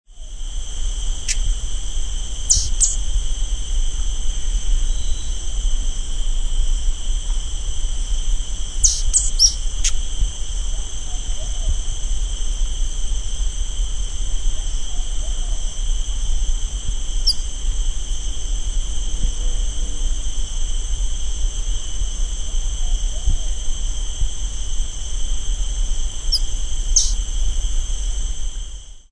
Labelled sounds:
Golden-tailed Sapphire (Chrysuronia oenone)
- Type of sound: song
- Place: Allpahuayo-Mishana Reserve, Loreto, Peru
- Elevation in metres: 150
- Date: 2010-05-28 14:50